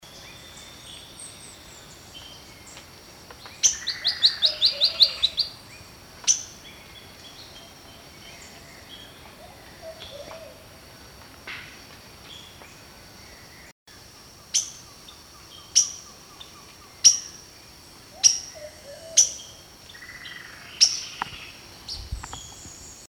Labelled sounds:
Grey-throated Leaftosser (Sclerurus albigularis)
- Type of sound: call, song
- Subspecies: zamorae
- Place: Napo: Napo Galeras, Ecuador
- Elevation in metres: 1175
- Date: 2005-09-29 07:30